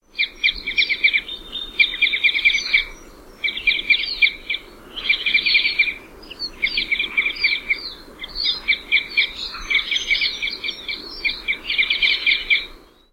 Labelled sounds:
Red Crossbill (Loxia curvirostra)
- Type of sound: alarm call
- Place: Sallaajärvi, Jyväskylä, Central Finland, Finland
- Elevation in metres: 160
- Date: 2007-04-08 10:00